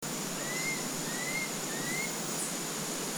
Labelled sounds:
Planalto Tyrannulet (Phyllomyias fasciatus)
- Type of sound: song
- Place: Ipê - Belmonte, Bahia, Brazil
- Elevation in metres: 80
- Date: 2015-05-21 07:00
- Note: FCF01423 - Fonoteca Casa da Floresta